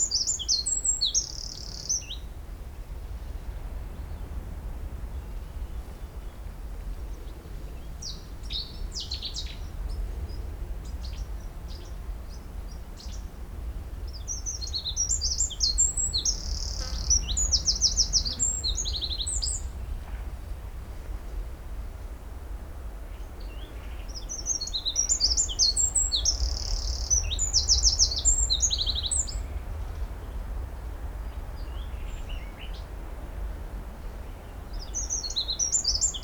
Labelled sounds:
Eurasian Wren (Troglodytes troglodytes)
- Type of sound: song